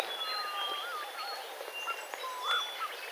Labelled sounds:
African Green Pigeon (Treron calvus)
- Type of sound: song
- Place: Coagri, Quinhámel, Biombo, Guinea-Bissau
- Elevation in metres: 10
- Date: 2020-02-20 08:00